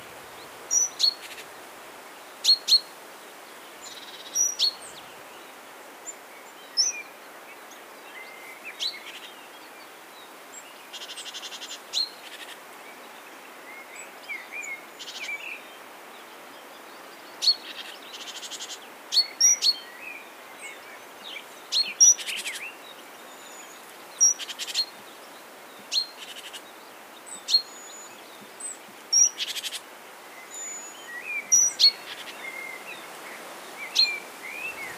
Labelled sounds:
Great Tit (Parus major)
- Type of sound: call
- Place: Tierra de Barros (near Hornachos), Badajoz, Extremadura, Spain
- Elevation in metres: 600
- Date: 2020-05-14 20:00